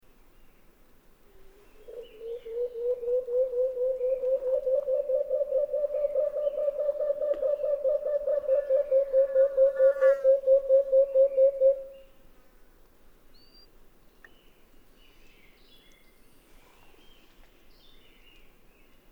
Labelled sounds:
Chestnut-throated Huet-huet (Pteroptochos castaneus)
- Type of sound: song
- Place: Reserva Nacional Altos de Lircay, VII Region., Chile
- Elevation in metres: 1400
- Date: 2011-11-10 10:40